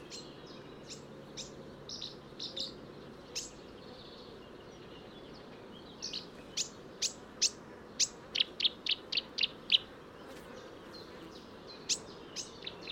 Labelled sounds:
Marsh Warbler (Acrocephalus palustris)
- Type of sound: song